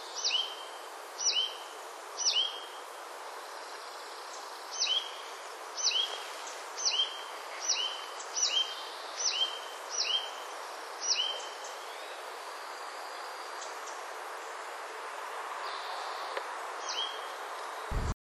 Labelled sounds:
Hutton's Vireo (Vireo huttoni)
- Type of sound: song